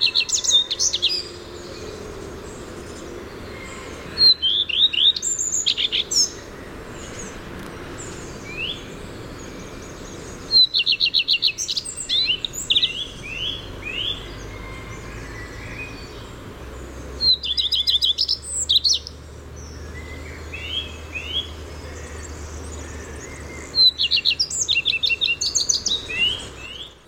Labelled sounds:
Common Redstart (Phoenicurus phoenicurus)
- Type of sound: song